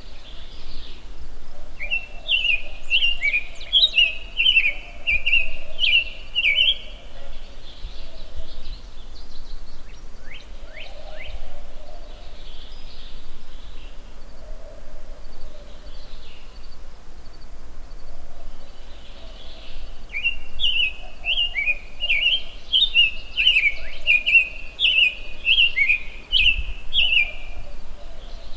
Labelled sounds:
Summer Tanager (Piranga rubra)
- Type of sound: song